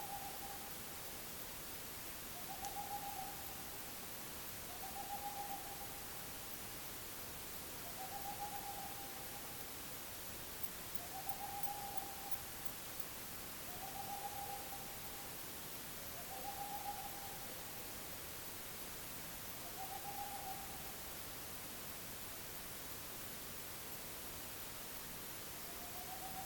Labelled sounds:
Boreal Owl (Aegolius funereus)